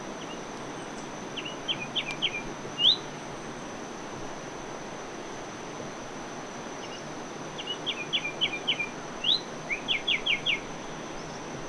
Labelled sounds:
Black-striped Sparrow (Arremonops conirostris)
- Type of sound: song
- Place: Pava Negra Nature Reserve - Florencia, Caquetá., Colombia
- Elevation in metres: 1400
- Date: 2023-08-23 14:30